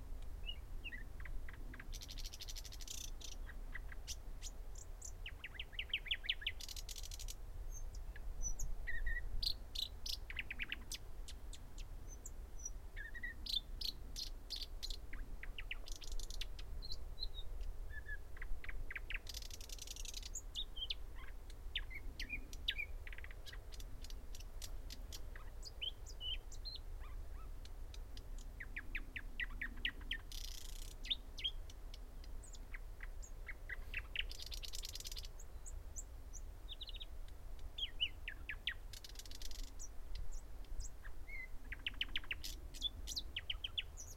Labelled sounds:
Thrush Nightingale (Luscinia luscinia)
- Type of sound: song